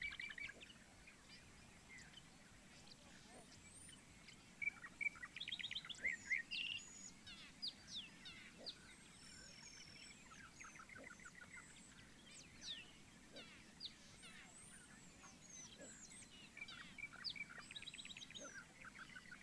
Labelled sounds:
Little Bittern (Ixobrychus minutus)
- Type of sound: call